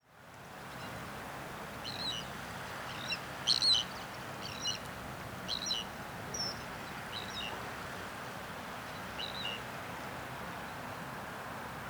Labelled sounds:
Sandwich Tern (Thalasseus sandvicensis)
- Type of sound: flight call
- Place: Santa Maria (near Tavira), Tavira, Faro, Portugal
- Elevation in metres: 0
- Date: 2019-10-31 10:30
- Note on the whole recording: Duas aves em perseguição uma da outra. Two birds chasing each other. Recorder: Zoom H1n. Windscreen: Zoom WSU-1 Editing: Audacity (High-pass filter 1000Hz/6dB, sound normalized to -3dB)